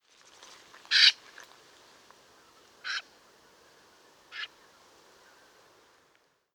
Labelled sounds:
Common Snipe (Gallinago gallinago)
- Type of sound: flight call
- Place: Egmond-Binnen, Bergen, North Holland, Netherlands
- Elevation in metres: 10
- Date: 2020-11-28 9:45